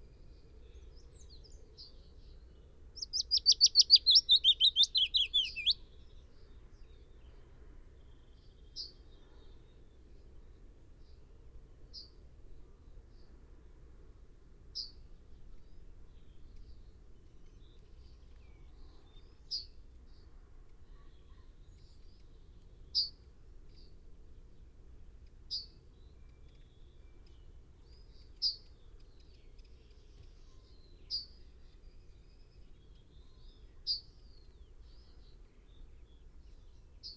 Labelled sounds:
Willow Warbler (Phylloscopus trochilus)
- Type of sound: song